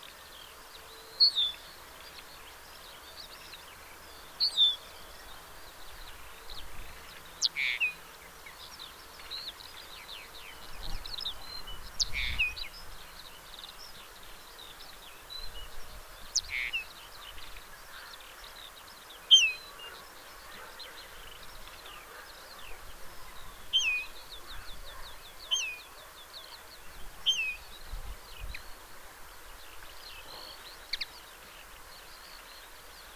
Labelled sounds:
Common Linnet (Linaria cannabina)
- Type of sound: call